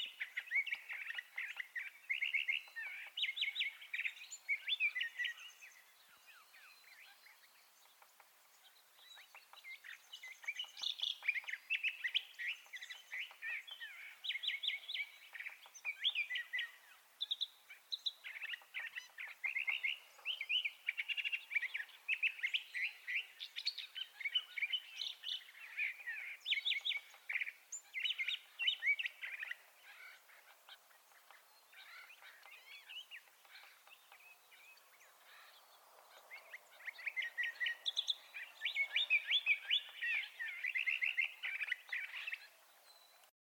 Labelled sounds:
Curve-billed Thrasher (Toxostoma curvirostre)
- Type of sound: song